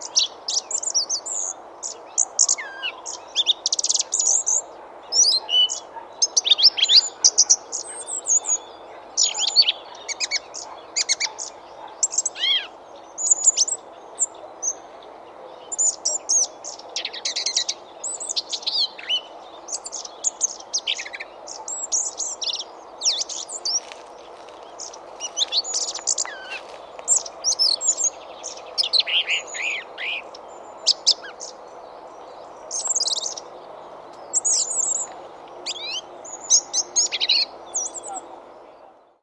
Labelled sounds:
Song Thrush (Turdus philomelos)